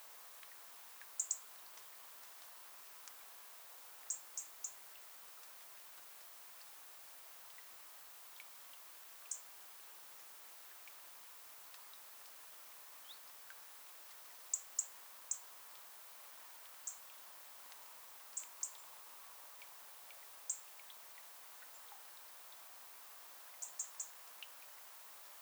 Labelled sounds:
European Robin (Erithacus rubecula)
- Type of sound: call
- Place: Arrondissement de Montbard (near Obtrée), Côte-d'Or, Bourgogne-Franche-Comté, France
- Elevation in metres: 200
- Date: 2023-11-11 16:00